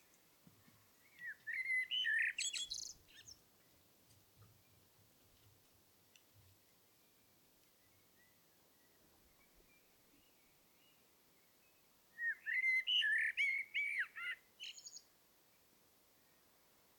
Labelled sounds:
Common Blackbird (Turdus merula)
- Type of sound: song